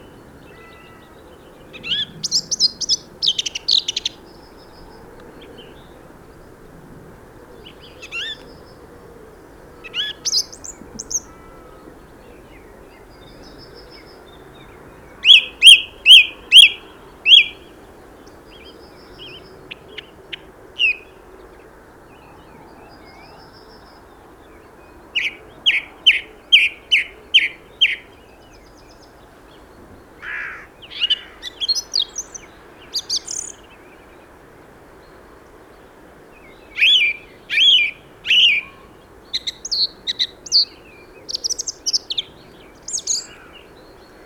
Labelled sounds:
Song Thrush (Turdus philomelos)
- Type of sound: song